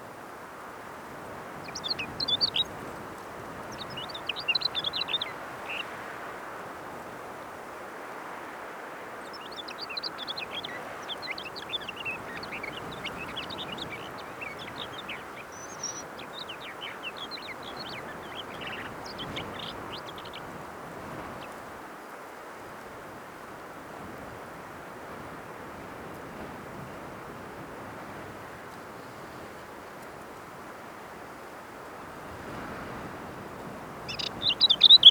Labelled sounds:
African Desert Warbler (Curruca deserti)